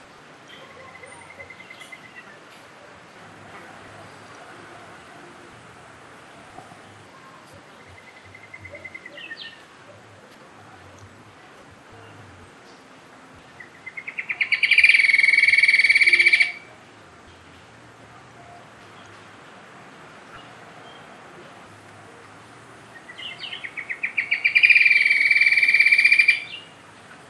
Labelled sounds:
Straight-billed Woodcreeper (Dendroplex picus)
- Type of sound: song
- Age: adult
- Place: Pontal da Barra, Maceió, Alagoas, Brazil
- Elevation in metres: 0
- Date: 2022-01-08 10:19